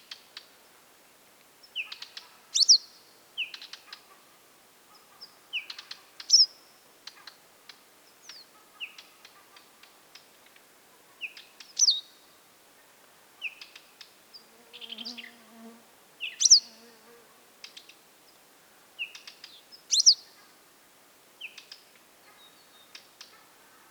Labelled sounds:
Western Yellow Wagtail (Motacilla flava)
- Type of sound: alarm call